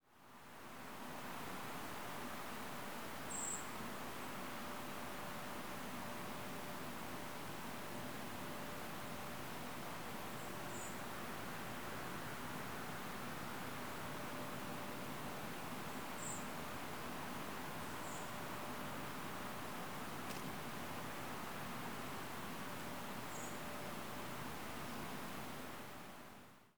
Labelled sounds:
Common Blackbird (Turdus merula)
- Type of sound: call
- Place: Gemeinde Schlins (near Schlins), Feldkirch, Vorarlberg, Austria
- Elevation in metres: 550
- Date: 2021-12-16 16:20